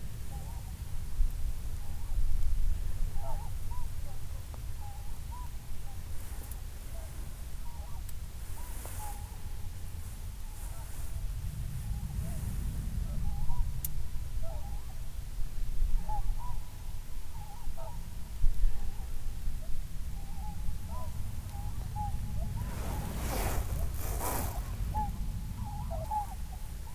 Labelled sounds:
Whooper Swan (Cygnus cygnus)
- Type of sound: flight call